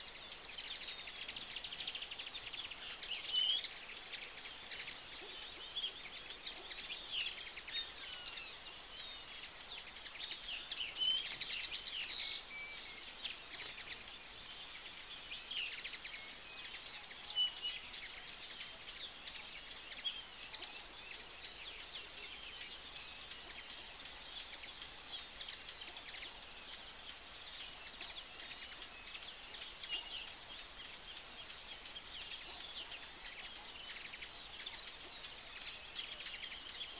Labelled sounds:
Common Linnet (Linaria cannabina)